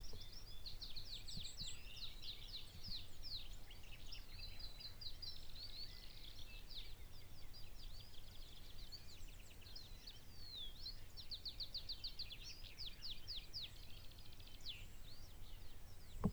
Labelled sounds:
Atlantic Canary (Serinus canaria)
- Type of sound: song
- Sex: male
- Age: adult
- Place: Pedro Miguel, Horta, Azores, Portugal
- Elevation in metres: 400
- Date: 2023-04-16 20:21